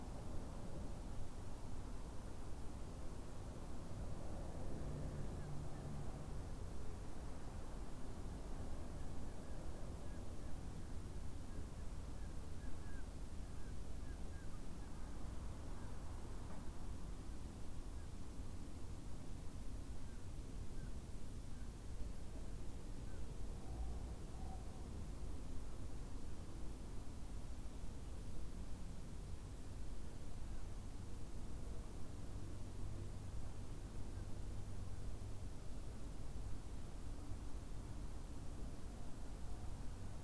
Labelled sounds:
Common Scoter (Melanitta nigra)
- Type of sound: flight call, nocturnal flight call
- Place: Great Britain (near Skelmanthorpe), West Yorkshire, England, United Kingdom
- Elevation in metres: 160
- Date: 2021-04-07 22:12
- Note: Unmodified recording with Tascam DR-05x with background traffic noise